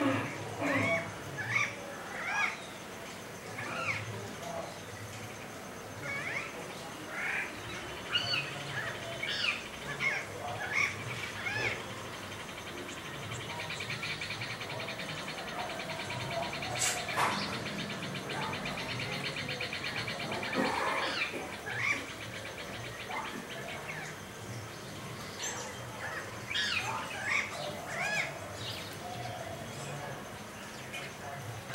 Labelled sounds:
Common Myna (Acridotheres tristis)
- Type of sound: song
- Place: Shivpuri, Hinoo, Ranchi, Jharkhand, India
- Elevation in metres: 15
- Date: 2013-09-06 14:10
- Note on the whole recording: The Common Myna or Indian Myna (Acridotheres tristis), sometimes spelled Mynah, is a member of the family Sturnidae (starlings and mynas) native to Asia